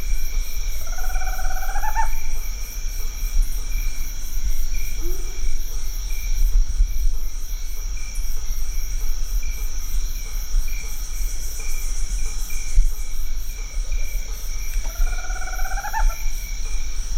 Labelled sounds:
Tropical Screech Owl (Megascops choliba)
- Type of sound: song